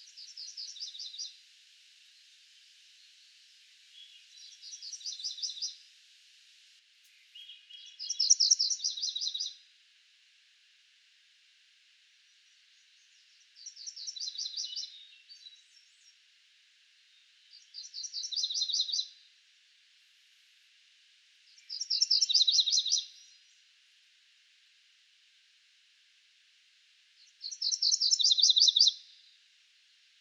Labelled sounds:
MacGillivray's Warbler (Geothlypis tolmiei)
- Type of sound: song